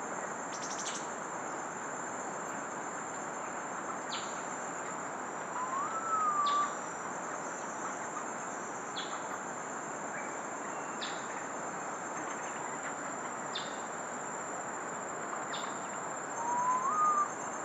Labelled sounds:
Green Broadbill (Calyptomena viridis)
- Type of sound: call, very quiet calls
- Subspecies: siberu
- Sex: male
- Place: North Siberut, Kepulauan Mentawai, West Sumatra, Indonesia
- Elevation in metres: 50
- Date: 2019-08-24 08:11